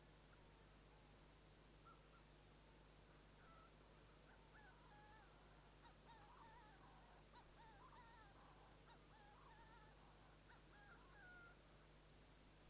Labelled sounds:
Manx Shearwater (Puffinus puffinus)
- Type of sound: nocturnal flight call
- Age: adult
- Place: Kinloch, Isle of Rum, Scotland, United Kingdom
- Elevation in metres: 10
- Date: 2021-04-14 22:36